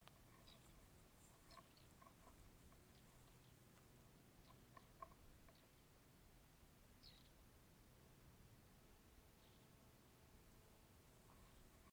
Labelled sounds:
Arabian Lark (Eremalauda eremodites)
- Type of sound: flight call
- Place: Riyadh Province, Saudi Arabia
- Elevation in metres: 600
- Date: 2020-12-11 09:30
- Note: Vocalization of two birds passing low overhead in an area where a few Dunn's were observed on the ground shortly before. There were numerous Bar-tailed Larks and Greater Hoopoe-Larks in the area as well. The flight call, according to the Birds of the World, is sometimes "a thin liquid prrp". However, these could possibly be Lesser Short-toed Lark though none were observed this particular morning